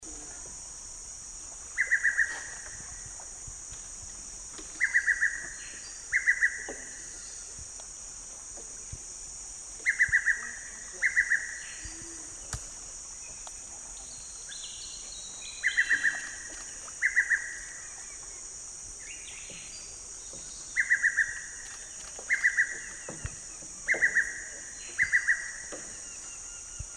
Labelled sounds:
White-crowned Cuckoo (Cacomantis leucolophus)
- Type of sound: song
- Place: Elevala River, Western Province, Papua New Guinea
- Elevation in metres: 200
- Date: 2009-07-16 06:30